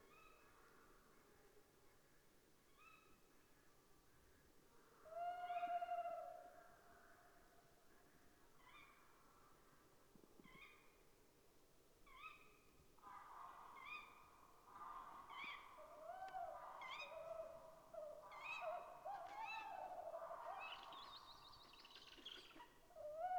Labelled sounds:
Tawny Owl (Strix aluco)